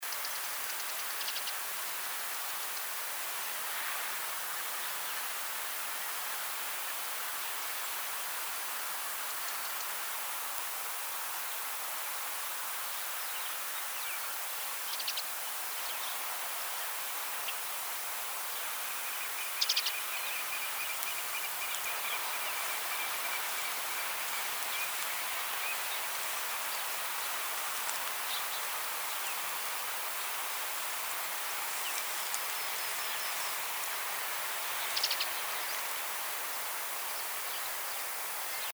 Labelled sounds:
Peruvian Pipit (Anthus peruvianus)
- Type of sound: flight call
- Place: Puerto Viejo, Lima, Peru
- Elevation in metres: 0
- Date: 2002-05-26 08:00